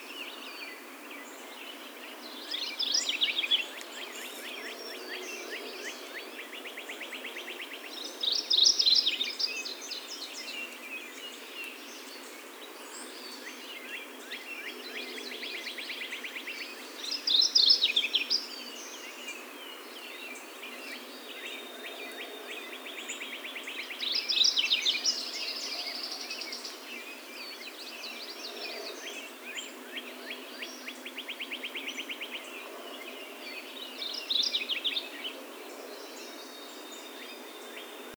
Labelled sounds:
Mourning Warbler (Geothlypis philadelphia)